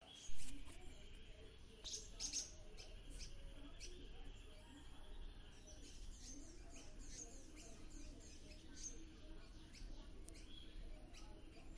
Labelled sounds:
Black-naped Monarch (Hypothymis azurea)
- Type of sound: call
- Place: Karnataka, India
- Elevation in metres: 22
- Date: 2019-06-02 09:00